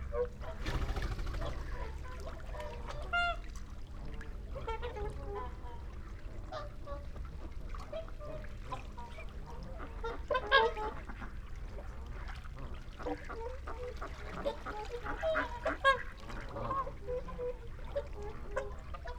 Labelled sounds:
Whooper Swan (Cygnus cygnus)